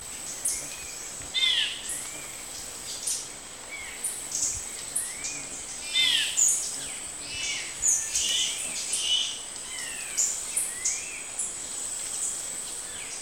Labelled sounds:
Slate-colored Grosbeak (Saltator grossus)
- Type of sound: call
- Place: Lower Rio Caura area, Bolivar 50 -, Venezuela
- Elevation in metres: 100
- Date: 1993-10-30